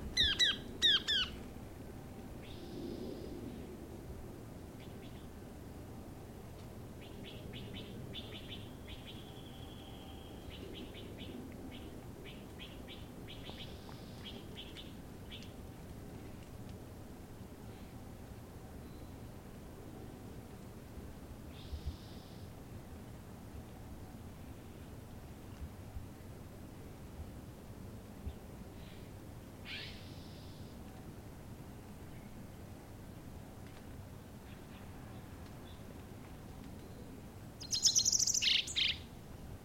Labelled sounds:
Rufous-crowned Sparrow (Aimophila ruficeps)
- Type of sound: song